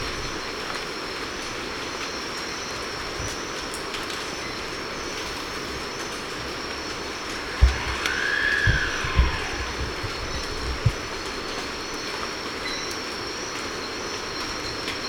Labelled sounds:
Wattled Guan (Aburria aburri)
- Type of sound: song
- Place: Cubará, Boyacá, Colombia
- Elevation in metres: 380
- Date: 2018-05-05 05:00